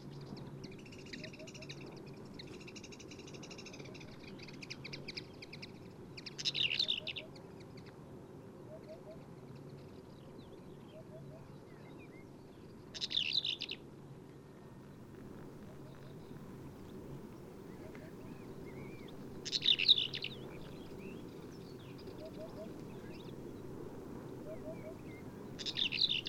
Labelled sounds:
Western Black-eared Wheatear (Oenanthe hispanica)
- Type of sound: song